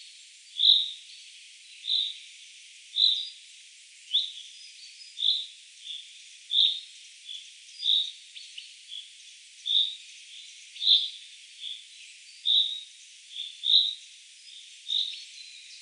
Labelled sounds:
Common Chaffinch (Fringilla coelebs)